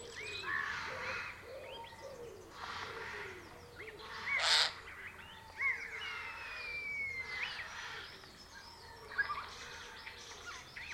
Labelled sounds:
Common Starling (Sturnus vulgaris)
- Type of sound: song